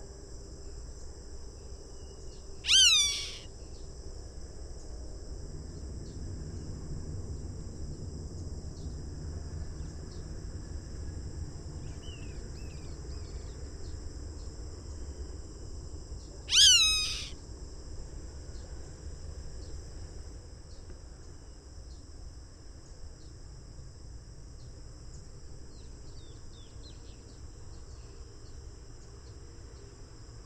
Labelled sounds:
Roadside Hawk (Rupornis magnirostris)
- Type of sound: call